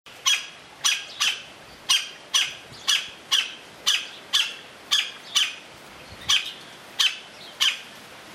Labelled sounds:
Campo Flicker (Colaptes campestris)
- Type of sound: song
- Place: Reserva do Setor Sítio de Recreio Caraíbas-Goiânia, Goiás, Brazil
- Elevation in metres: 750
- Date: 2017-08-23 11:49